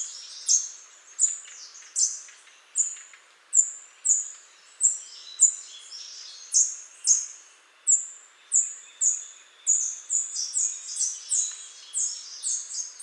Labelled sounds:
Golden-browed Warbler (Basileuterus belli)
- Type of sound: call